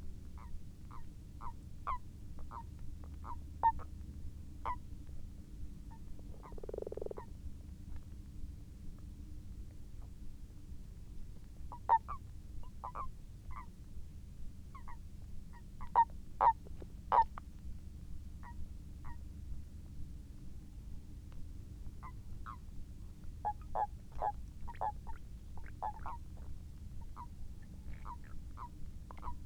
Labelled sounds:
Common Toad (Bufo bufo)
- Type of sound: advertisement call